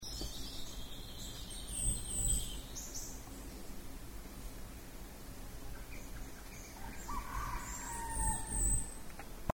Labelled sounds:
Sulawesi Bush Warbler (Locustella castanea)
- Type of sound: song
- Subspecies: sspp
- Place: Sulawesi: nr Molino, Lompobattang Mts, Indonesia
- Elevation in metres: 1230
- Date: 2011-08-27 08:45
- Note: not seen. Taxonomy of the B. castaneus group needs revision